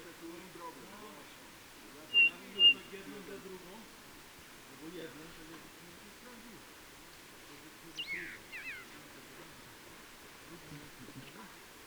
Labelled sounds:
Ring Ouzel (Turdus torquatus)
- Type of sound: subsong